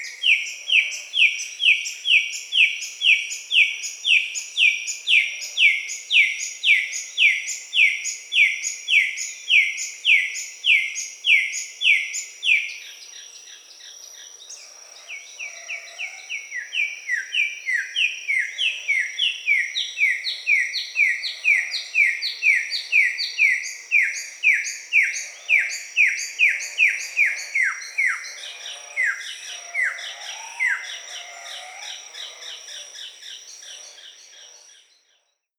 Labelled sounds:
Olive Tanager (Chlorothraupis frenata)
- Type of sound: song